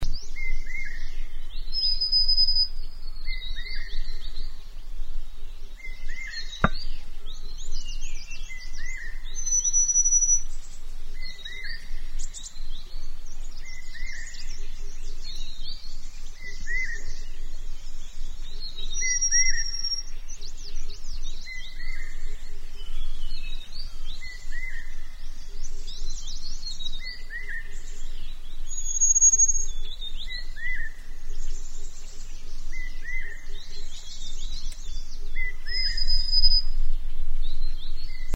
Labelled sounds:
Broad-billed Warbler (Tickellia hodgsoni)
- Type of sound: song
- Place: Mandala Pass, Arunachal Pradesh, India
- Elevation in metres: 2000
- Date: 2011-04-15 07:00